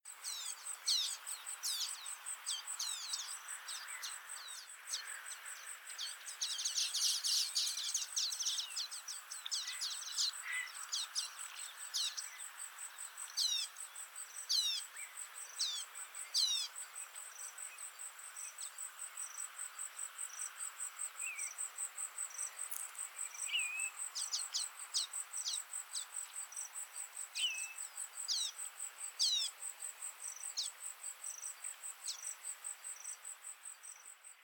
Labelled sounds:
Black-rumped Waxbill (Estrilda troglodytes)
- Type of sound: call
- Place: Mbodiene, Thiès, Senegal
- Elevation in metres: 0
- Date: 2019-12-23 18:45